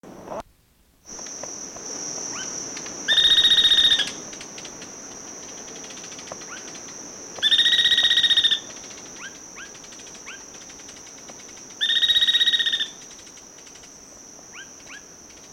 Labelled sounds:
Spillmann's Tapaculo (Scytalopus spillmanni)
- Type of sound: song
- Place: Huila, San Agustín, Reserva Los Yalcones, El Palmar. Interfluvio Quebrada El Palmar - Rio Balseros, Colombia
- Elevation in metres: 2500
- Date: 2005-08-14 11:56